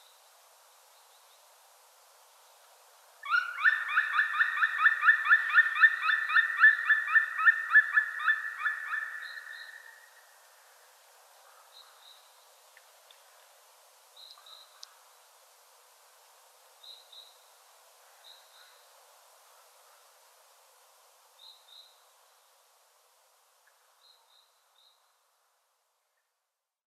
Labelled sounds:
Black Woodpecker (Dryocopus martius)
- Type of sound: call